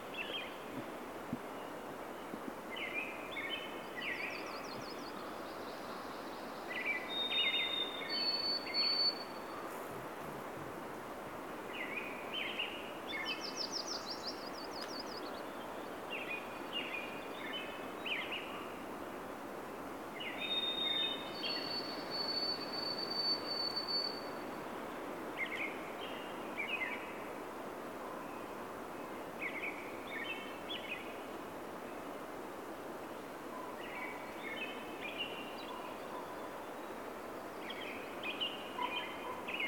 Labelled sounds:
White-throated Sparrow (Zonotrichia albicollis)
- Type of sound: song